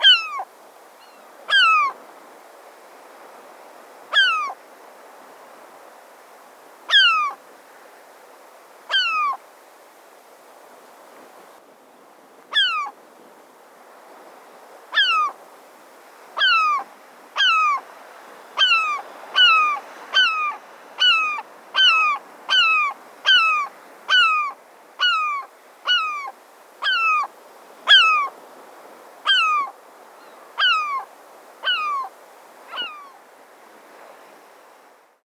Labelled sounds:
European Herring Gull (Larus argentatus)
- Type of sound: call